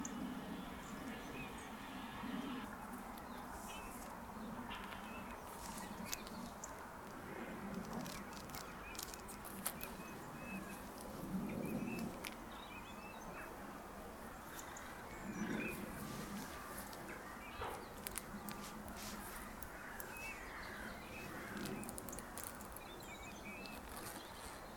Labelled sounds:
Eurasian Teal (Anas crecca)
- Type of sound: call, flight call
- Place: Beddington Farm, London, United Kingdom
- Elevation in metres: 30
- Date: 2020-10-26 10:35
- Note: Slightly modified with High Pass Filter. Recorded using Tascam DR-05x recorder. Group of birds feeding on muddy wetlands/lagoons